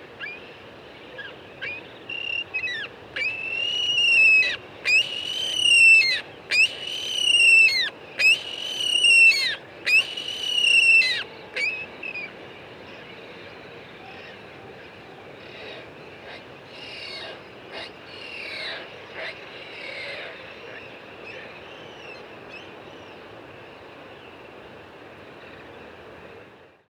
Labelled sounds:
Cassin's Auklet (Ptychoramphus aleuticus)
- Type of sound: song